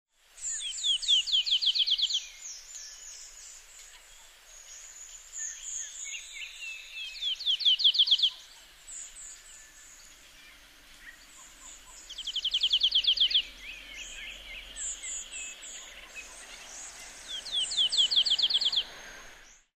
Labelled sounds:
Rand's Warbler (Randia pseudozosterops)
- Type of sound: song
- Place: Ranomafana National Park, Fianarantsoa, Madagascar
- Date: 2012-10-21 06:00